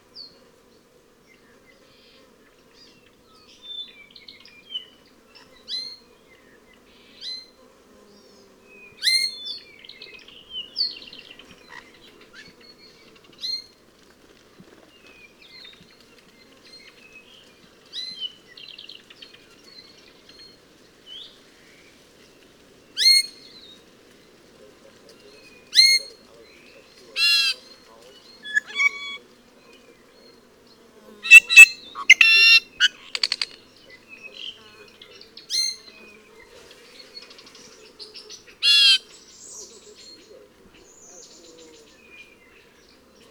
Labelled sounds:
Iiwi (Drepanis coccinea)